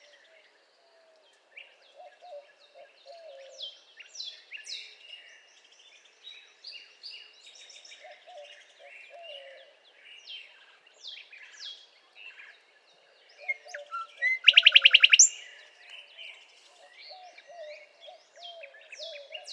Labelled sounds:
Sinaloa Wren (Thryophilus sinaloa)
- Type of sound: song